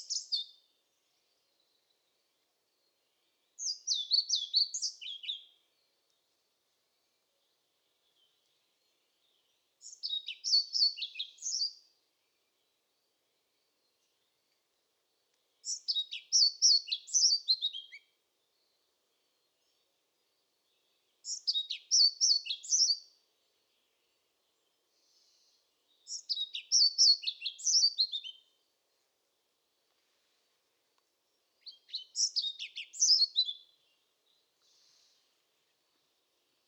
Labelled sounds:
European Pied Flycatcher (Ficedula hypoleuca)
- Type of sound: song